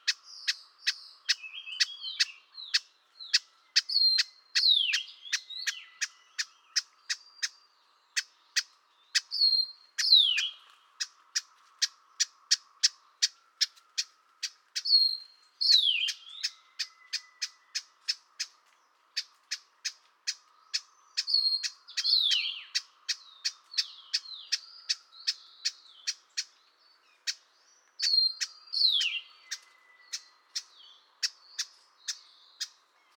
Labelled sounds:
Taiwan Bush Warbler (Locustella alishanensis)
- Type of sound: call